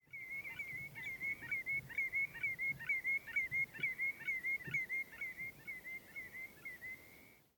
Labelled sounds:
Common Greenshank (Tringa nebularia)
- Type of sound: song
- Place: Herdla, Askøy, Vestland, Norway
- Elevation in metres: 0
- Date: 2021-05-10 07:00